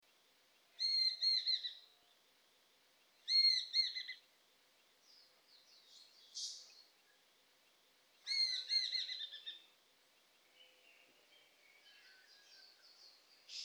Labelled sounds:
Ashy Drongo (Dicrurus leucophaeus)
- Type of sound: call, song
- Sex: male
- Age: adult
- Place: Lao Shan, Nanjing, Jiangsu, China
- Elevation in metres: 100
- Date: 2023-06-24 07:20
- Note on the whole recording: mimicry besra